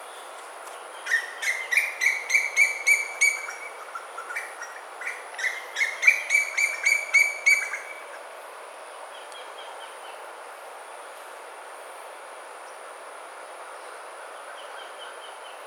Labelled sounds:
Asian Koel (Eudynamys scolopaceus)
- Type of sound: call, song
- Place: West Coast Park, Singapore
- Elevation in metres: 10
- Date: 2019-03-22 18:07
- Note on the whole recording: A total of five different individuals calling in this recording. One male and two females seen. Other two birds not seen but were very close by. The two females seen were perched on the same tree, calling while flicking their tails up and down. One of them was more vocal than the other and also cocked its head up and down while calling. The more vocal bird seemed slightly bigger than the other in the field and kept approaching the other bird by hopping towards it, but the other less vocal bird kept hopping away. The birds eventually flew off and I was unable to continue my observation